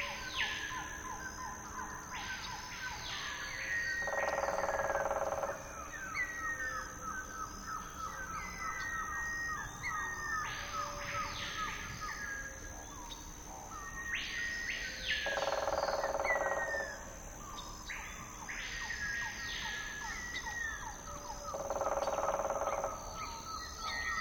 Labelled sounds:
Green-backed Trogon (Trogon viridis)
- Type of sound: song